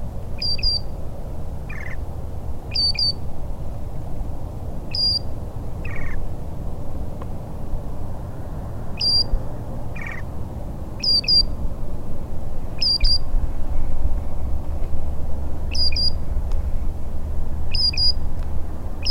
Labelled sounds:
Loggerhead Shrike (Lanius ludovicianus)
- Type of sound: song